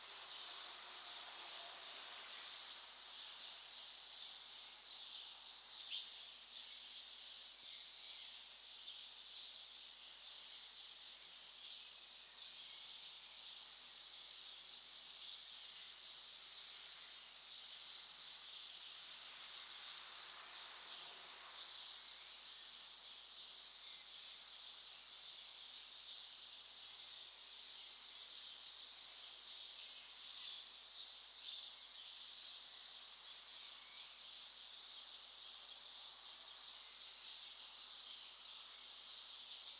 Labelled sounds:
Spotted Flycatcher (Muscicapa striata)
- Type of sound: call
- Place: Frankfurt am Main, Germany
- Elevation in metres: 120
- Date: 1989-05-20 05:30